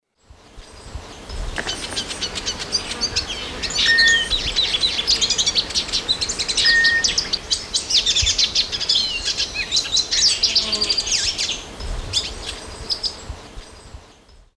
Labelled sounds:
Saffron Siskin (Spinus siemiradzkii)
- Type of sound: song
- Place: Loja: N of El Empalme, Ecuador
- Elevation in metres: 1150